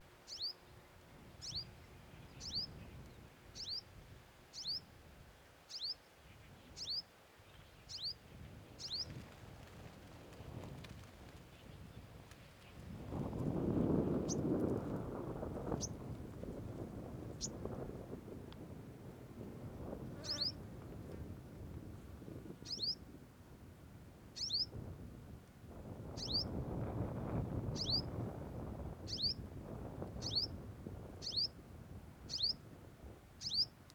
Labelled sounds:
Purple Sunbird (Cinnyris asiaticus)
- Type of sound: call
- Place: Alkwifriah, Al-Ahsa, Eastern Province, Saudi Arabia
- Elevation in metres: 70
- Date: 2021-12-03 09:00